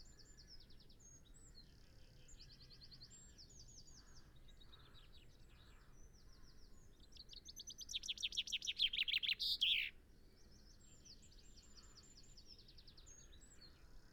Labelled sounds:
Common Chaffinch (Fringilla coelebs)